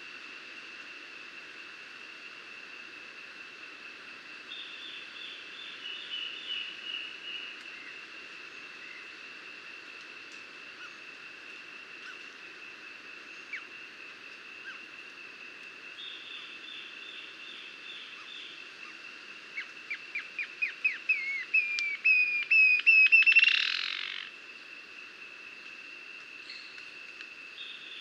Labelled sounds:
Yellow-billed Jacamar (Galbula albirostris)